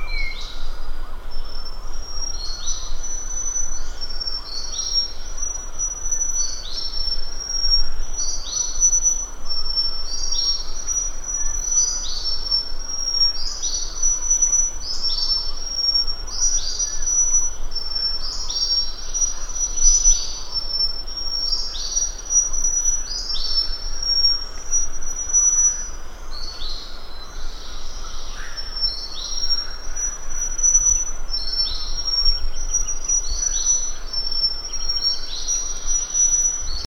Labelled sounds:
Spotted Elachura (Elachura formosa)
- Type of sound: song